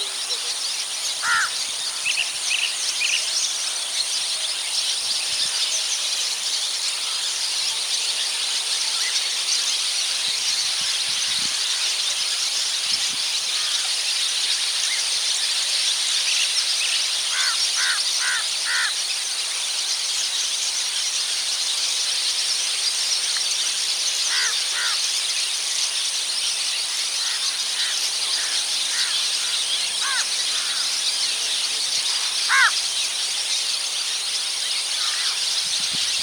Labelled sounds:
Barn Swallow (Hirundo rustica)
- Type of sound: call